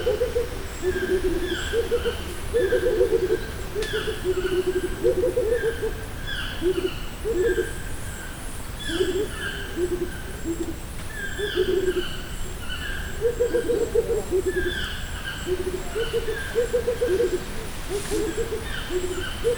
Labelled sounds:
Rufous Motmot (Baryphthengus martii)
- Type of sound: song